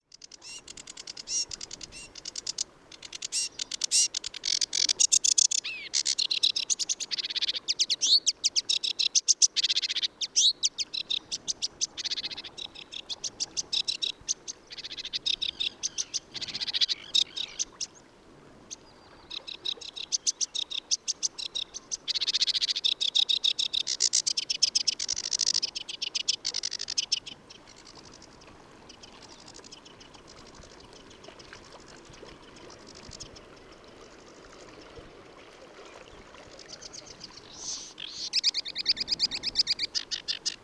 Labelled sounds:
Sedge Warbler (Acrocephalus schoenobaenus)
- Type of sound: song
- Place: Langenes, Øksnes, Nordland, Norway
- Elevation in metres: 0
- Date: 2021-06-11 14:35